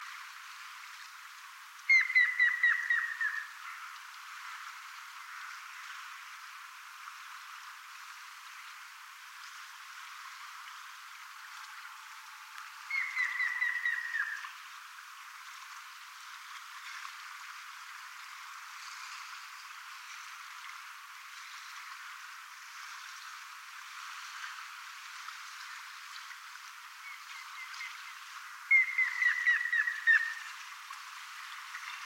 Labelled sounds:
Grey-headed Woodpecker (Picus canus)
- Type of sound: call, song
- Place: GREIPSTAD, TROMSOE, Norway
- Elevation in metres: 50
- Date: 2017-04-15 04:30
- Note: 2 individuals on recording, one very faint. ZOOM H5 Telinga Pro-X stereo, -7C clear skies and snow on ground